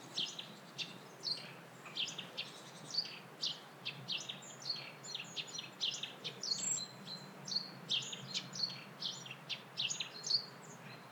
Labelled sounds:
Eurasian Tree Sparrow (Passer montanus)
- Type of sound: call
- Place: Bobingen / Schwettinger -in Bayern, Germany
- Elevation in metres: 516
- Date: 2022-01-25